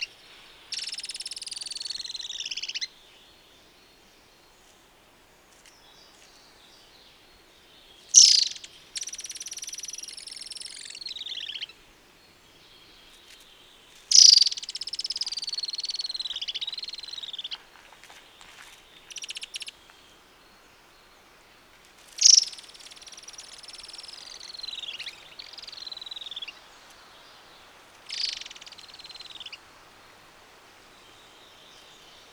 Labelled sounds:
White-striped Woodcreeper (Lepidocolaptes leucogaster)
- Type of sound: song